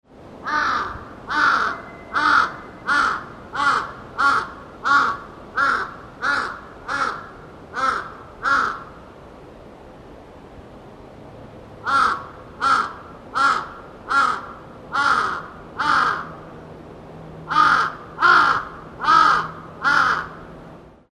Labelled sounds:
Large-billed Crow (Corvus macrorhynchos)
- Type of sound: call
- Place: Yuzhno-Sakhalinsk, Gorod Yuzhno-Sakhalinsk, Sakhalinskaya oblast', Russian Federation
- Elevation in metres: 130
- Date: 2013-07-11 10:00